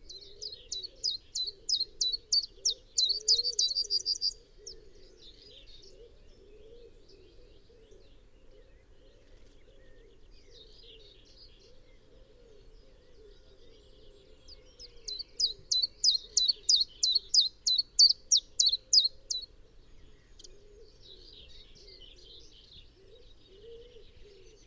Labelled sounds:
Common Chiffchaff (Phylloscopus collybita)
- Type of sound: call